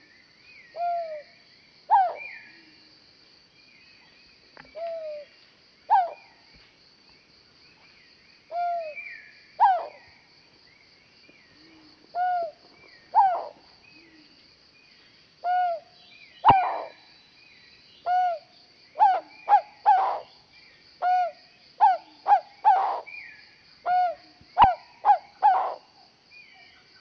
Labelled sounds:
Luzon Hawk-Owl (Ninox philippensis)
- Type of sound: song
- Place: Twin Lakes, Negros Oriental, Central Visayas, Philippines
- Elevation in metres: 900
- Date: 2016-05-17 21:00